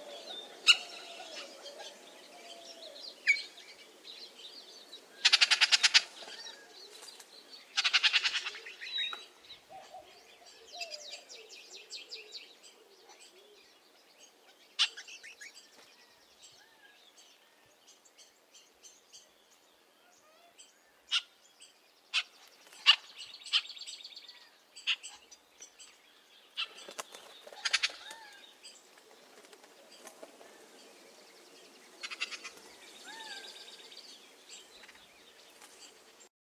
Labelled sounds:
Bullock's Oriole (Icterus bullockii)
- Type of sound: call